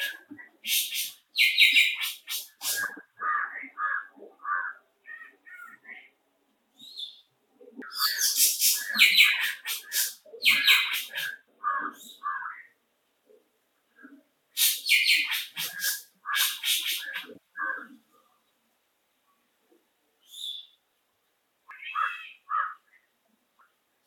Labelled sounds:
Greater Racket-tailed Drongo (Dicrurus paradiseus)
- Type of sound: alarm call